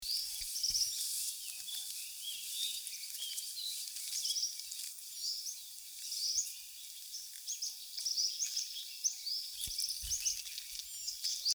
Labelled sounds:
Rosy Minivet (Pericrocotus roseus)
- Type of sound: flight call
- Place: Kaladhungi, Nainital, Uttarakhand, India
- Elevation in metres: 420
- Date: 2016-04-06 07:30